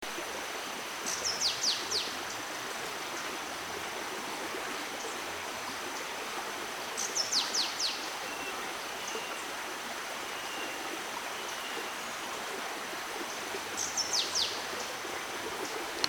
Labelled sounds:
Black-faced Grosbeak (Caryothraustes poliogaster)
- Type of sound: song
- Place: El, Limon, Olancho Department, Honduras
- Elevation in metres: 200
- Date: 2017-02-08 08:30